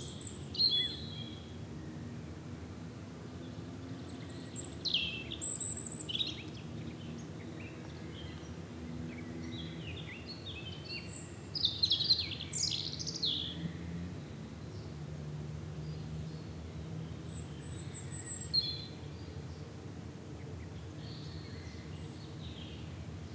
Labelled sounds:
European Robin (Erithacus rubecula)
- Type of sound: song